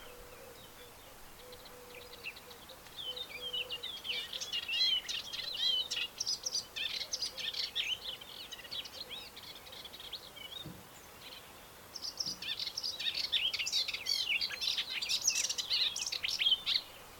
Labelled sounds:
Melodious Warbler (Hippolais polyglotta)
- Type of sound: song